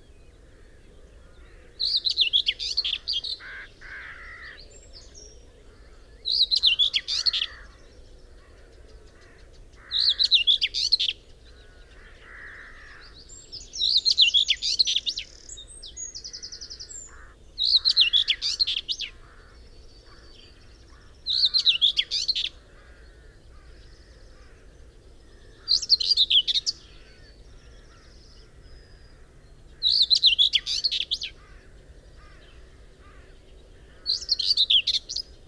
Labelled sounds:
Common Whitethroat (Curruca communis)
- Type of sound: song